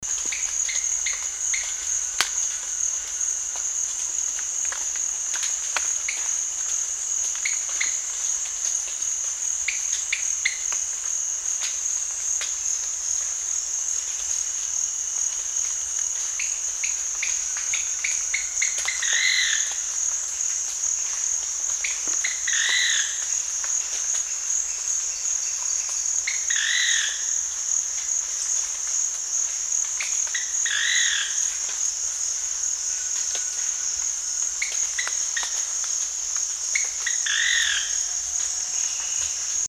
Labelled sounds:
White-eyed Tody-Tyrant (Hemitriccus zosterops)
- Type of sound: call, song
- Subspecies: zosterops
- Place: Fredberg logging road, Sipaliwini, Suriname
- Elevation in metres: 90
- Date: 2019-07-28 09:13
- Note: Bird not seen, a Hemitriccus without doubt I presume. Of these calls do sound also like that of Boat-billed TT